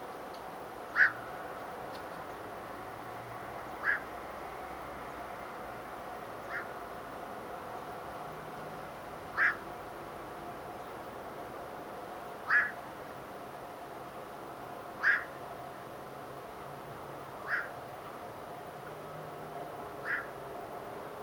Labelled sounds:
Black-crowned Night Heron (Nycticorax nycticorax)
- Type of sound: flight call, nocturnal flight call
- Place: Saint-Rambert-d'Albon, Drôme, Auvergne-Rhône-Alpes, France
- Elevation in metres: 160
- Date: 2019-05-14 03:30